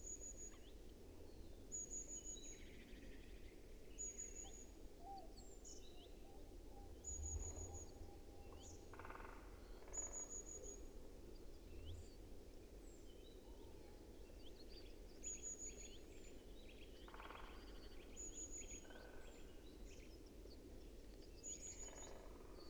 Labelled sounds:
Great Spotted Woodpecker (Dendrocopos major)
- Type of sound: drumming